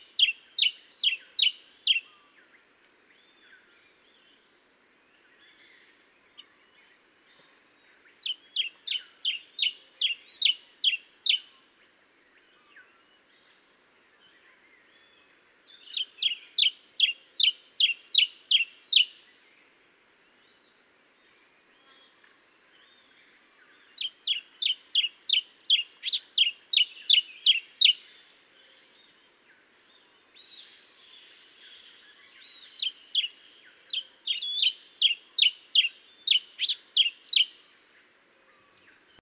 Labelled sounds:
White-lined Tanager (Tachyphonus rufus)
- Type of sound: song